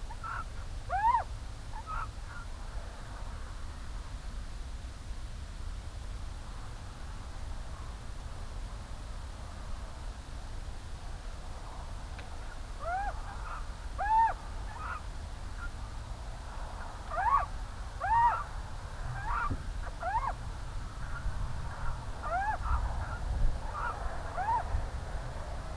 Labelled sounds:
Little Owl (Athene noctua)